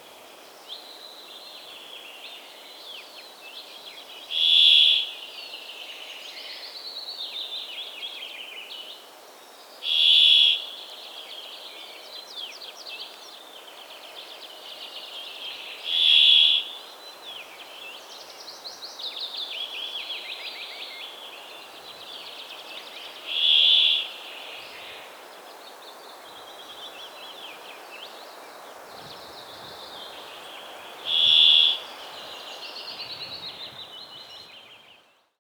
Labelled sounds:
Brambling (Fringilla montifringilla)
- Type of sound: song